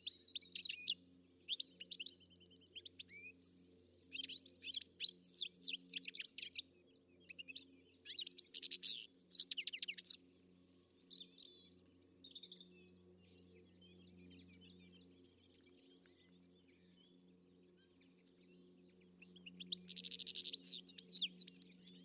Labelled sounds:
European Goldfinch (Carduelis carduelis)
- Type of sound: song